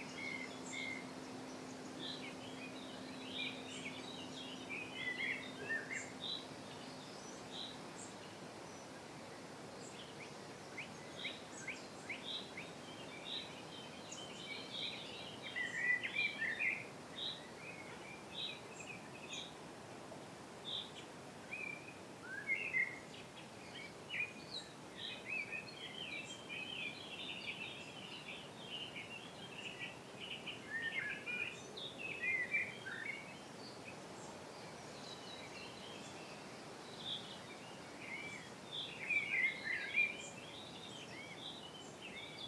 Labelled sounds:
Common Chaffinch (Fringilla coelebs)
- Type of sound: call